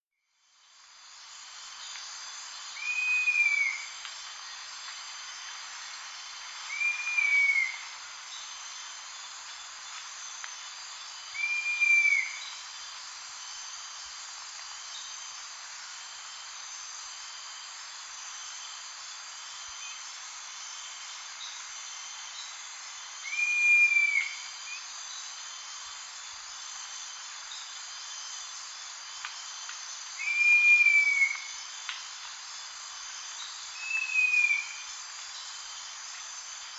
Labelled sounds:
Cinereous Mourner (Laniocera hypopyrra)
- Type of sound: call
- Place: Pantiacolla Lodge, Madre de Dios, Peru
- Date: 2009-07-27 16:30
- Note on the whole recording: ID certainty 100%. (Archiv. tape 545 side A track 94 seq. A)